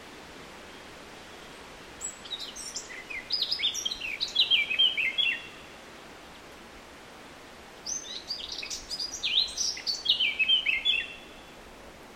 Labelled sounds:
Eurasian Blackcap (Sylvia atricapilla)
- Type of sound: song